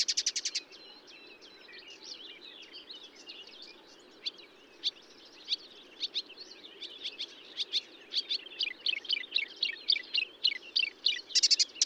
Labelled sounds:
Marsh Warbler (Acrocephalus palustris)
- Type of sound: song